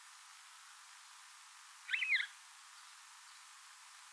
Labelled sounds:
Grey Hypocolius (Hypocolius ampelinus)
- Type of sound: call
- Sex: female
- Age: adult
- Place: Ath Thumamah, Riyadh Principality, Riyadh Province, Saudi Arabia
- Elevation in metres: 550
- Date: 1993-04-02 16:00
- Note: Old audio extracted from analogue-video in 1993